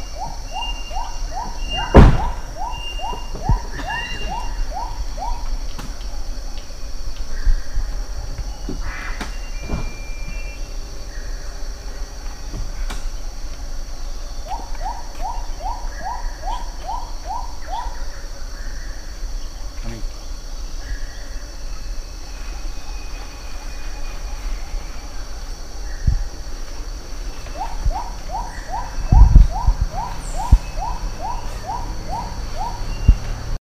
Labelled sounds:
Amboyna Cuckoo-Dove (Macropygia amboinensis)
- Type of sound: song